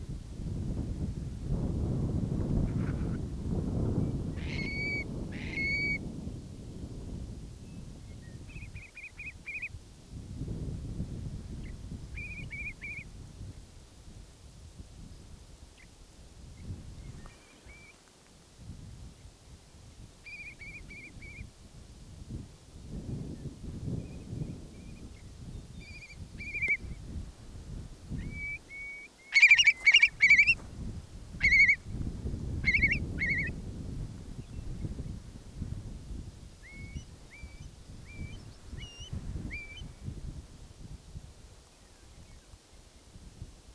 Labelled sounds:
Long-billed Curlew (Numenius americanus)
- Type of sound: alarm call, call
- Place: Ethridge, Toole County, Montana, United States
- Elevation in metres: 1100
- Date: 2017-05-30 19:32